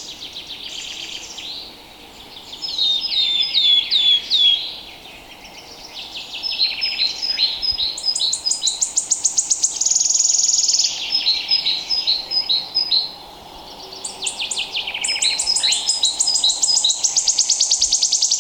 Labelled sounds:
Wood Warbler (Phylloscopus sibilatrix)
- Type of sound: song